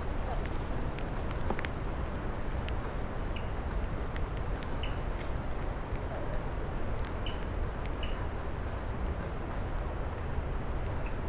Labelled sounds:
Black-backed Woodpecker (Picoides arcticus)
- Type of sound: call, drumming
- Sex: female
- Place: Saint Mary's Falls Trail GNP, Glacier County, Montana, United States
- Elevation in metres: 1400
- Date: 2016-05-28 15:01